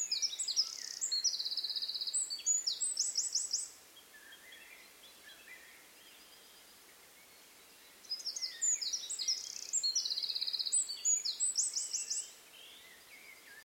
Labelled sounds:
Eurasian Wren (Troglodytes troglodytes)
- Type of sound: song